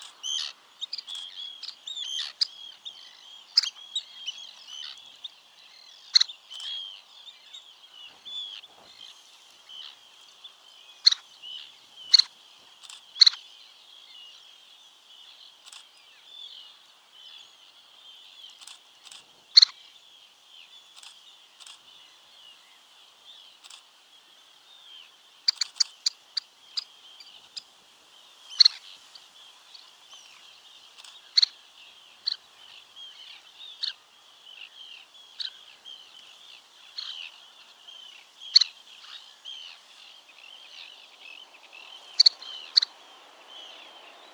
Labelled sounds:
Red-necked Phalarope (Phalaropus lobatus)
- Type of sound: call, flight call
- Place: Rif, Iceland
- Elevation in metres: 10
- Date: 2018-07-17 18:00